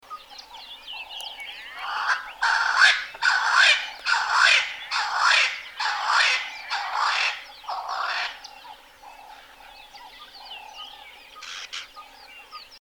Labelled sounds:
Swainson's Spurfowl (Pternistis swainsonii)
- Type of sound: call
- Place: Masuku Lodge, Choma, Southern, Zambia
- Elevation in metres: 1200
- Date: 2022-10-22 07:00